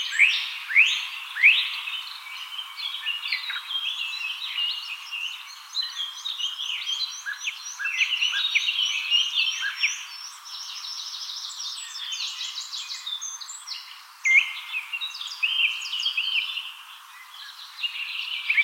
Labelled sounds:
Song Thrush (Turdus philomelos)
- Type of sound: song